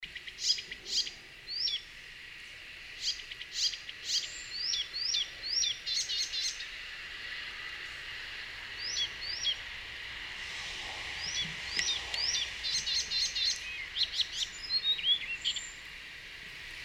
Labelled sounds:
Icterine Warbler (Hippolais icterina)
- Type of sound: song
- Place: Mammendorf, Oberbayern, Bayern, Germany
- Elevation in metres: 550
- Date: 2017-06-24 09:00